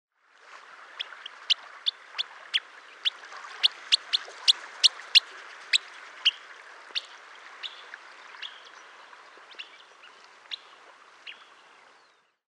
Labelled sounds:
Two-banded Plover (Charadrius falklandicus)
- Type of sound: call
- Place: Laguna Verde, Porvenir, XII Región, Chile
- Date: 2018-12-11 14:00